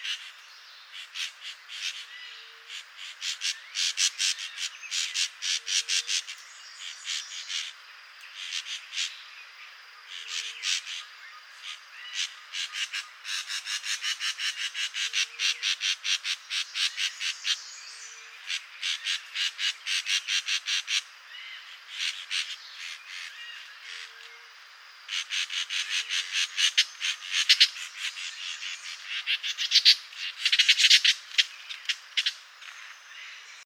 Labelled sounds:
Red-throated Ant Tanager (Habia fuscicauda)
- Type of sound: call